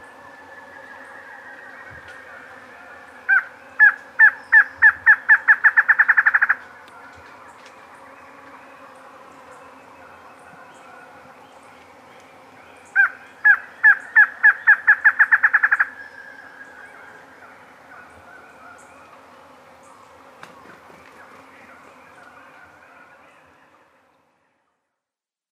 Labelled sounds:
Natterer's Slaty Antshrike (Thamnophilus stictocephalus)
- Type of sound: song